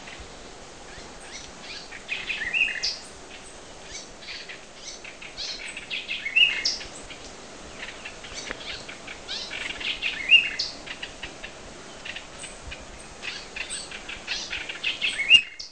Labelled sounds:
House Wren (Troglodytes aedon)
- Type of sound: song
- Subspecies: beani
- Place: Cozumel Island, Quintana Roo 0 -, Mexico
- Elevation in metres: 100
- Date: 1998-12-01 07:00